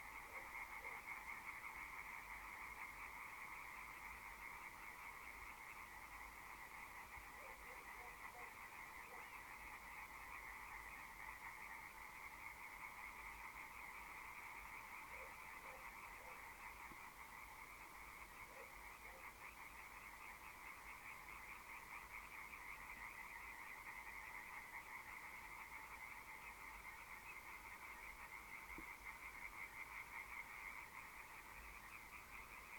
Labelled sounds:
Spotted Crake (Porzana porzana)
- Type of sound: song